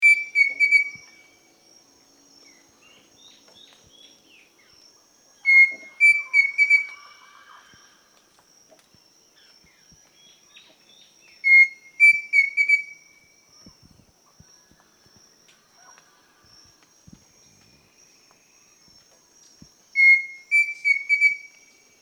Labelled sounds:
Pavonine Cuckoo (Dromococcyx pavoninus)
- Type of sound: song
- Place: Cristalino Jungle Lodge, MT, Brazil
- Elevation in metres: 260
- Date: 2013-09-19 07:00
- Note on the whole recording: Calling at the edge of the Rio Cristalino